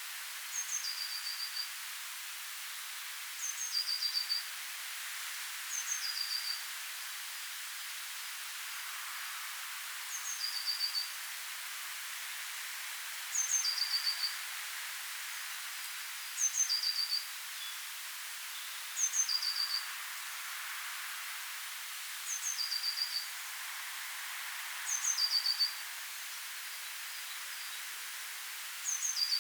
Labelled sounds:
Eurasian Blue Tit (Cyanistes caeruleus)
- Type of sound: song